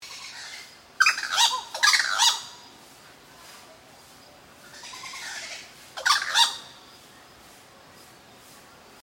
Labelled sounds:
White-necked Crow (Corvus leucognaphalus)
- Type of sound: call
- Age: adult
- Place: Paraiso Caño Hondo, Hato Mayor, Dominican Republic
- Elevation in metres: 20
- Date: 2024-02-02 10:00
- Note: About 10m away in forested hotel grounds